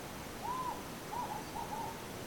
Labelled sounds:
Desert Owl (Strix hadorami)
- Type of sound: song
- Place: المغسيل, محافظة ظفار, Oman
- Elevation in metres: 80
- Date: 2023-11-03 18:00
- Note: Due to the fact of a gunshot probably due to poaching activities I left this remote location without having enough time to get good records. +6dB